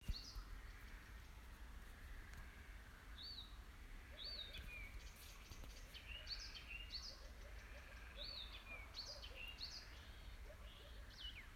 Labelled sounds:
Blyth's Reed Warbler (Acrocephalus dumetorum)
- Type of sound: song
- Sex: male
- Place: Dziekaństwo, Powiat opolski, Opolskie, Poland
- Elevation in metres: 160
- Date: 2022-06-19 01:20